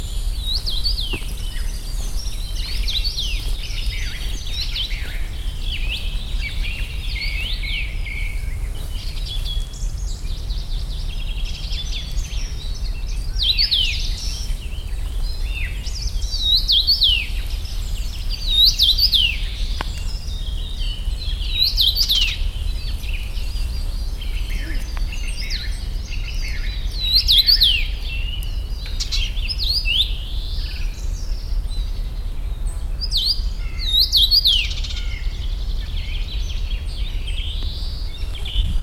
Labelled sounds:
Common Rosefinch (Carpodacus erythrinus)
- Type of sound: song
- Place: Palangos miesto savivaldybė (near Palanga), Palangos miesto savivaldybė, Klaipėda County, Lithuania
- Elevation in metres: 10
- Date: 2014-06-04 14:54